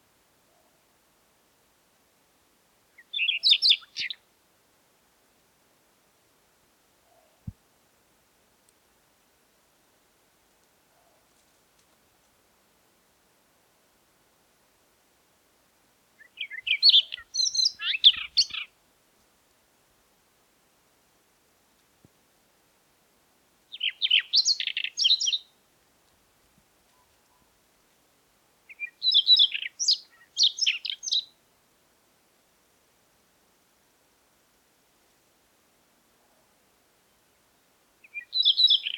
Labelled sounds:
Siberian Rubythroat (Calliope calliope)
- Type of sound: song